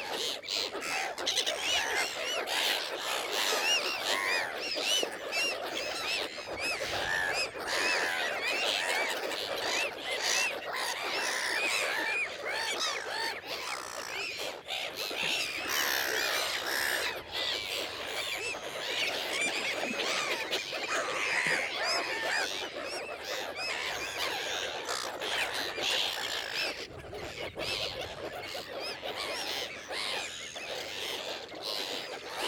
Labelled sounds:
Black-headed Gull (Chroicocephalus ridibundus)
- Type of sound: call